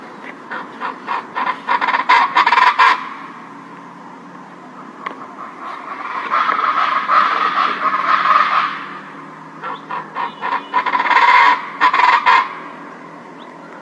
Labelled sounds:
West Mexican Chachalaca (Ortalis poliocephala)
- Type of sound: song
- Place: Zona arqueológica de Xochicalco, Morelos, Mexico
- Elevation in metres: 1400
- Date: 2019-03-13 07:30